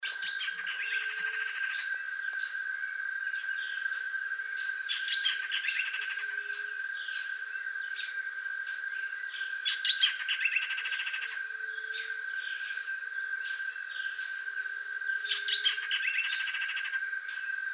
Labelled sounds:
Black-headed Saltator (Saltator atriceps)
- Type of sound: dawn song
- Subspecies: peeti
- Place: Paval, Chiapas, Mexico
- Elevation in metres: 500
- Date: 2015-03-29 06:06
- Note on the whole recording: 1st recording of two (XC334870)